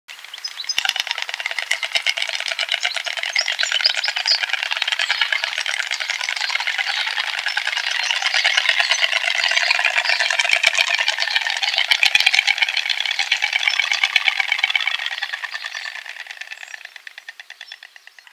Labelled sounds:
White Stork (Ciconia ciconia)
- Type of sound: instrumental sound: Bill clattering (Klappern)
- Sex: female, male
- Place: "Storchenkran", Kirchheim, Schwaben, Unterallgäu, Bayern, Germany
- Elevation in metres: 550
- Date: 2016-07-17 09:50
- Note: 11 nests on a big crane, about 10 o' clock there temporarily are 35 birds, adults and juveniles, in and between the nests. Specially when a stork is arriving, some of the others start a clattering concert. Cut (whole recording XC327581), HPF